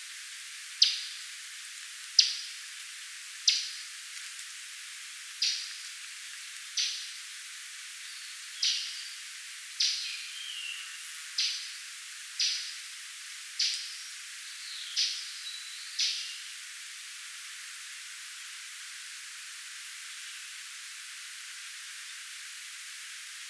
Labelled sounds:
Evergreen Forest Warbler (Bradypterus lopezi)
- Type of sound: call